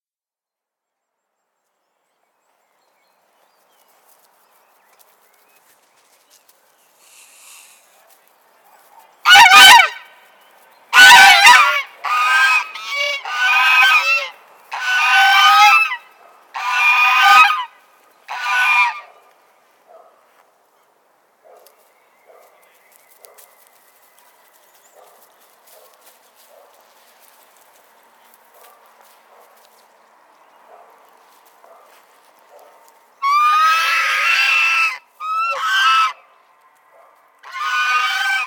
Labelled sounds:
Swan Goose (Anser cygnoides)
- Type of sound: alarm call
- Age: adult
- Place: Palazzolo sull'Oglio, Provincia di Brescia, Lombardia, Italy
- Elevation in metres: 150
- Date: 2021-03-06 18:12
- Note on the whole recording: A pair grazed the grass